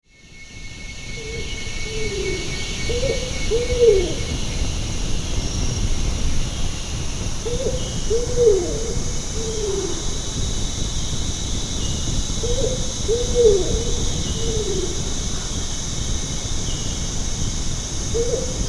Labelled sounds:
Bornean Ground Cuckoo (Carpococcyx radiceus)
- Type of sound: song
- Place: Danum Valley, Sabah, Borneo, Malaysia
- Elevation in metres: 240